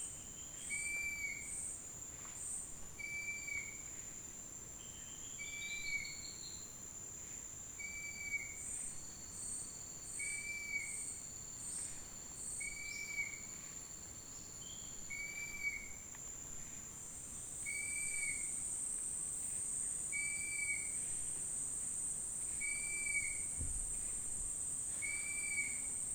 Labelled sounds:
Rufous-crowned Antpitta (Pittasoma rufopileatum)
- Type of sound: song